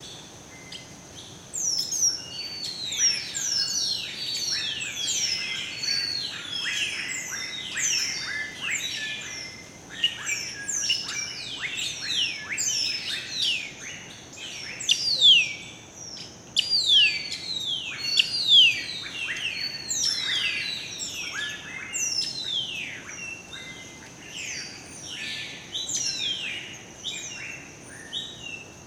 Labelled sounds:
Melodious Blackbird (Dives dives)
- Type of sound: call
- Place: Solidaridad, Quintana Roo, Mexico
- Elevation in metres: 0
- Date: 2019-05-13 04:30
- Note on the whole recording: pre-dawn calls from roosting birds